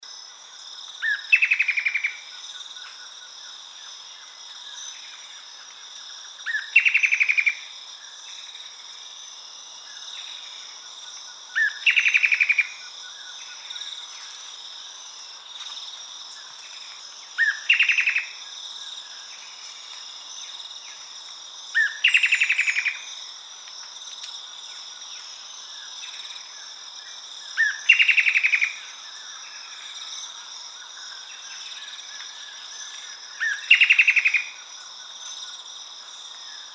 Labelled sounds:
Blackish Antbird (Cercomacroides nigrescens)
- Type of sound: song
- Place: Igarapé São José, Parque Nacional da Amazônia, Itaituba, Pará, Brazil
- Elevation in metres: 45
- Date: 2012-08-05 8:15
- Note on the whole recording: DCB 661-8